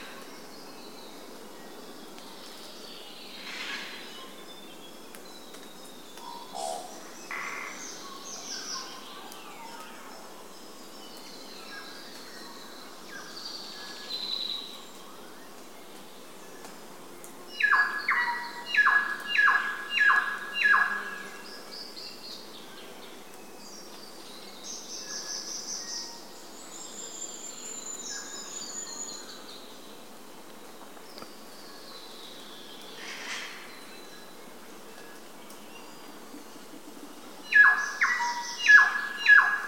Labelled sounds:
New Zealand Bellbird (Anthornis melanura)
- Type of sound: song